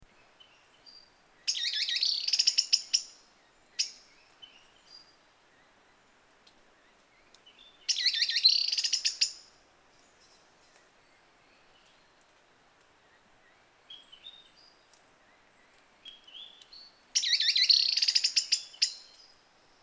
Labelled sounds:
Grey-throated Leaftosser (Sclerurus albigularis)
- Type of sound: call
- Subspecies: zamorae
- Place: Puerto Minero, Zamora-Chinchipe, Ecuador
- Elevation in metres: 1350
- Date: 2012-04-05 08:00
- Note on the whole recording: chatter calls in response to playback from the same bird as XC108392; towards the end of the cut there are some extended series of song-like notes, and a couple of 'chek' calls